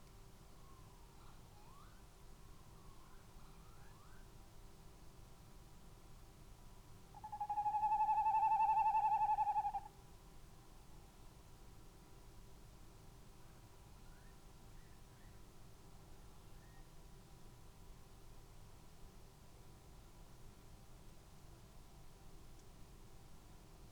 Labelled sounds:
Tawny Owl (Strix aluco)